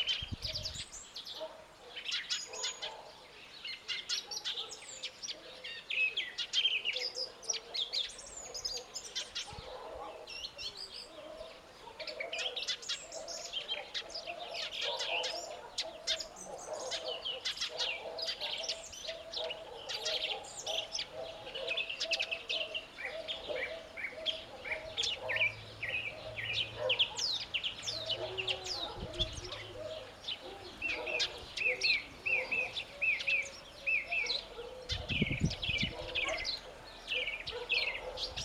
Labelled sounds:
Song Thrush (Turdus philomelos)
- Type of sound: song